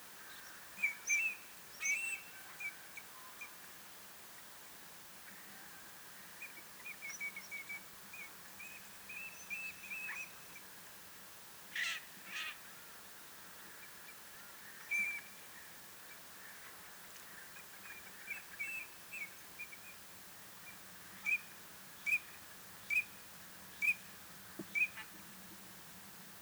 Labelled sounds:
Eurasian Teal (Anas crecca)
- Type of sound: call
- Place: Suedsee, Laupheim, Biberach, Tübingen, Baden-Württemberg, Germany
- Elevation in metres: 500
- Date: 2023-12-19 10:09